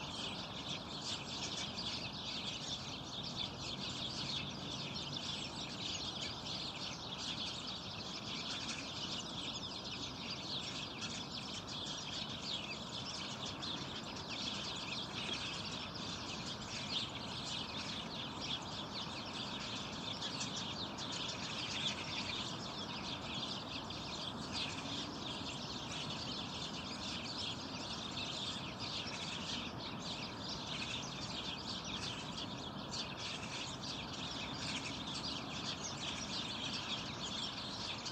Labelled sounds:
House Sparrow (Passer domesticus)
- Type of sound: song